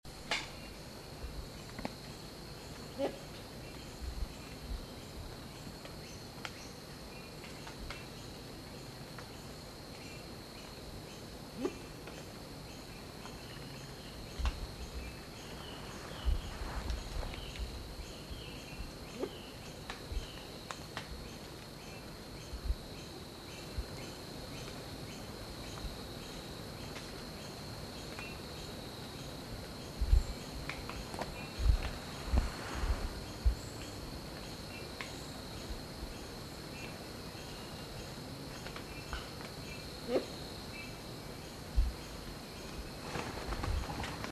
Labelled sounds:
Rufescent Imperial Pigeon (Ducula chalconota)
- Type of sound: song
- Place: Arfak Mountains, Vogelkop, Papua, Indonesia